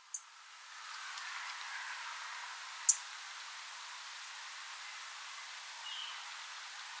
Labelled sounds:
Orange-crowned Warbler (Leiothlypis celata)
- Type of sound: call
- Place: Cut Bank, Glacier County, Montana, United States
- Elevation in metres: 1100
- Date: 2017-09-29 11:34